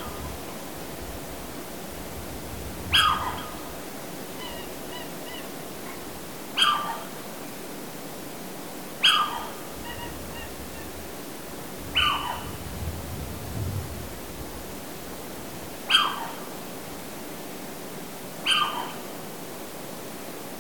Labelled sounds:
Little Owl (Athene noctua)
- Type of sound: call